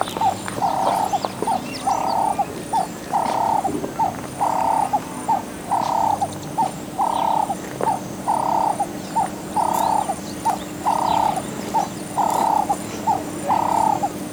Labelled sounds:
Ring-necked Dove (Streptopelia capicola)
- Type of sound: song
- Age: adult
- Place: Central Kanyamwa (near MIrogi), Ndhiwa, Homa Bay County, Kenya
- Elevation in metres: 1400
- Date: 2023-05-30 07:00